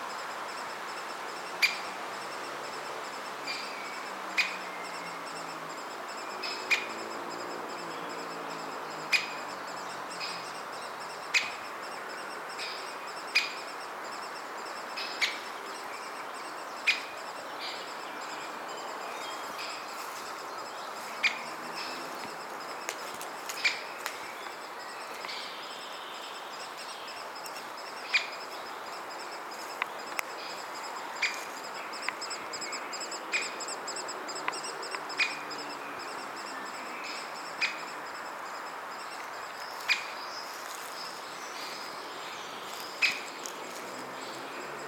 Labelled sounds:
Great Spotted Woodpecker (Dendrocopos major)